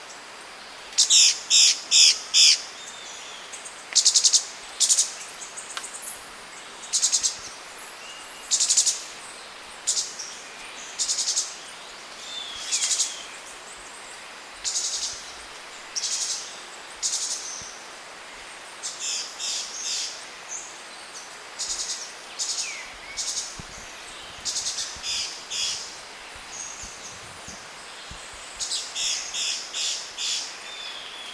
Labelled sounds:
Star-throated Antwren (Rhopias gularis)